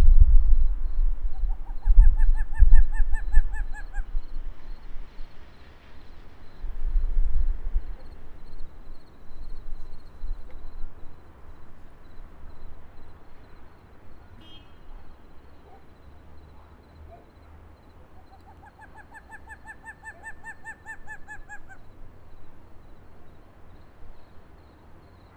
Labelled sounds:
Koepcke's Screech Owl (Megascops koepckeae)
- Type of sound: song